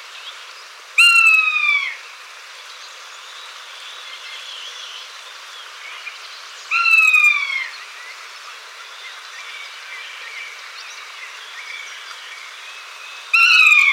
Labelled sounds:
Rough-legged Buzzard (Buteo lagopus)